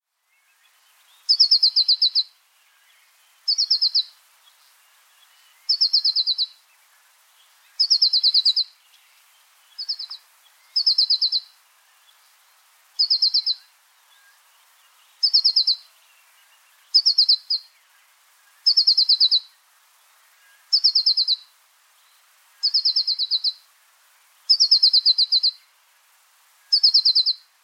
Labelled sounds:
Collared Sunbird (Hedydipna collaris)
- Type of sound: call
- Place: Near Kenton-on-Sea, Eastern Cape, South Africa
- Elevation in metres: 0
- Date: 2019-07-27 10:16